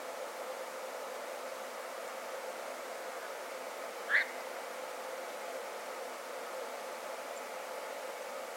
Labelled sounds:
Black-crowned Night Heron (Nycticorax nycticorax)
- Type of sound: flight call
- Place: Bekemaheerd, Groningen, Groningen, Netherlands
- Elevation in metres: 0
- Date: 2019-10-02 01:30